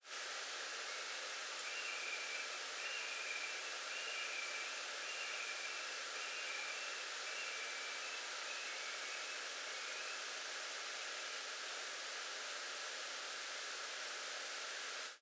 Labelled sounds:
Eurasian Stone-curlew (Burhinus oedicnemus)
- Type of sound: call
- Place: Arrondissement de Loches (near Saint-Règle), Indre-et-Loire, Centre-Val de Loire, France
- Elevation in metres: 80
- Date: 2022-08-19 02:00